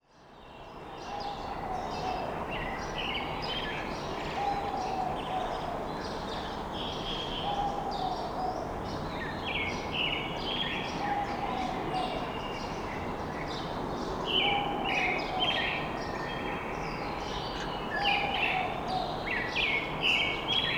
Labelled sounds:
Pale Thrush (Turdus pallidus)
- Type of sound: call, song
- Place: Tianlin Community, Shanghai, China
- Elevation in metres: 10
- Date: 2024-03-06 13:48